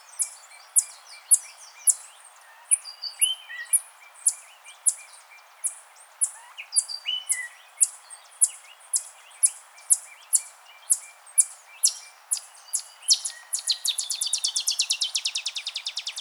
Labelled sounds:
Common Bush Tanager (Chlorospingus flavopectus)
- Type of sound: song